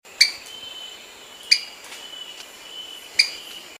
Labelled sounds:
Helmeted Pygmy Tyrant (Lophotriccus galeatus)
- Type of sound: call
- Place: Junglaven Lodge, Amazonas, Venezuela
- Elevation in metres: 120
- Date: 2009-03-10